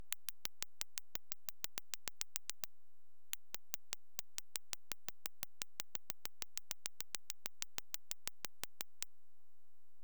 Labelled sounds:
Canariola emarginata
- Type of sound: calling song
- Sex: male
- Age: adult
- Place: Andalusia, Sierra de Baza, Spain
- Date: 2017-07-16 00:13
- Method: studio recording